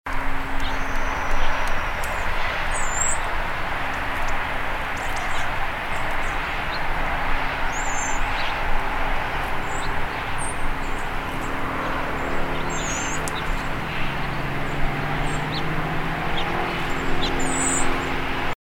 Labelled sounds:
Spotted Towhee (Pipilo maculatus)
- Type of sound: call
- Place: Swan Lake, Victoria, Vancouver Island, BC, Canada
- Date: 2012-09-04 19:09